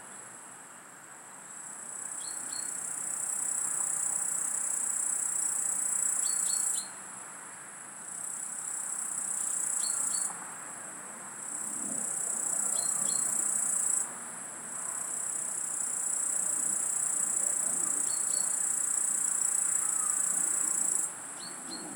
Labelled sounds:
Common Chaffinch (Fringilla coelebs)